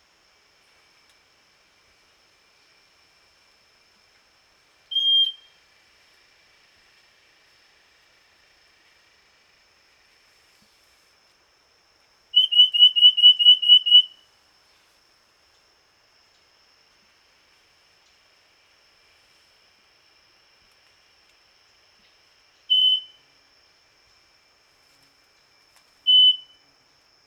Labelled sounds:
Wing-banded Wren (Microcerculus bambla)
- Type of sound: song